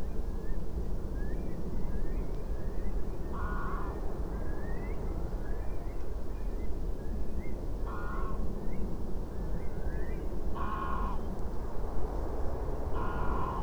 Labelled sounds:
Greylag Goose (Anser anser)
- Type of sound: call
- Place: Tacumshin Lake (East End), County Wexford, Ireland
- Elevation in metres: 0
- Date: 2022-12-09 21:00